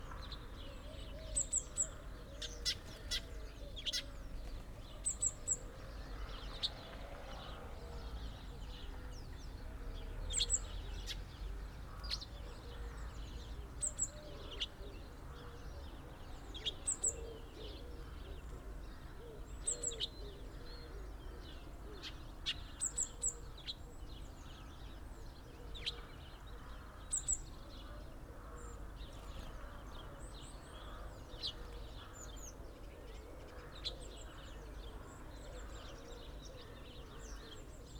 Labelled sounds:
Eurasian Tree Sparrow (Passer montanus)
- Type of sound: call
- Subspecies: montanus
- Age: adult
- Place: Ryedale District, (near Helperthorpe), North Yorkshire, England, United Kingdom
- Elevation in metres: 80
- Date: 2021-01-24 08:08
- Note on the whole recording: Tree sparrow call ... dpa 460s clipped to twigs to Zoom H5 ... taken from extended recording ... background noise